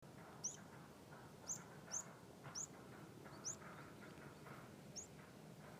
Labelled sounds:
European Rock Pipit (Anthus petrosus)
- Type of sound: flight call
- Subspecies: petrosus
- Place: Rochford District (near Great Wakering), Essex, England, United Kingdom
- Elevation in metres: 0
- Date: 2016-12-05 12:30